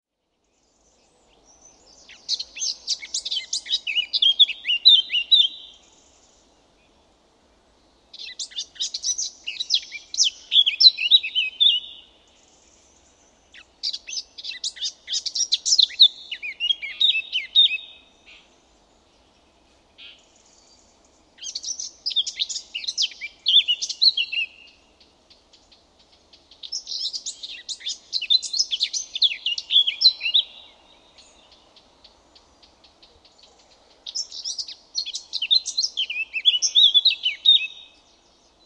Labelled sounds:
Eurasian Blackcap (Sylvia atricapilla)
- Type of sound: song
- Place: Xinzo, Brión, A Coruña, Galicia, Spain
- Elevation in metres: 100
- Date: 2022-07-06 08:30